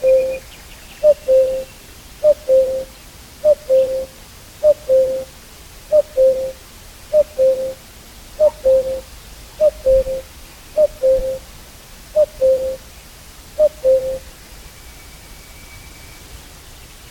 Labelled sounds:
Common Cuckoo (Cuculus canorus)
- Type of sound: song